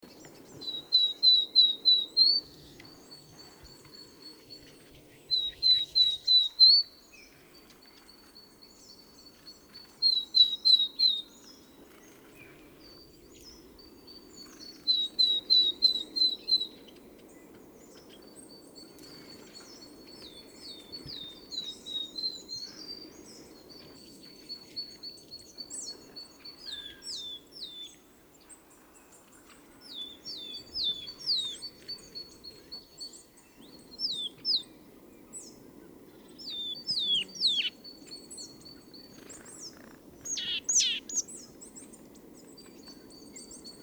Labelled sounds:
Willow Tit (Poecile montanus)
- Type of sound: song
- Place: Brumunddal, Langodden, Furnesfjorden, Norway
- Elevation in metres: 120
- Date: 2022-02-06 11:59